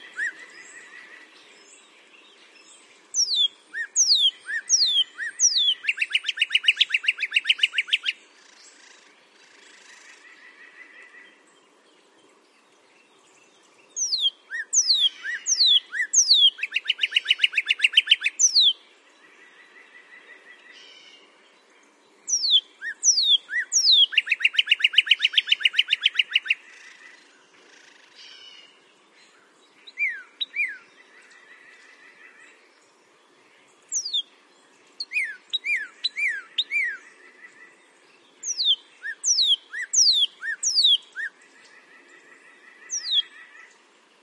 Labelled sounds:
Northern Cardinal (Cardinalis cardinalis)
- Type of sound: song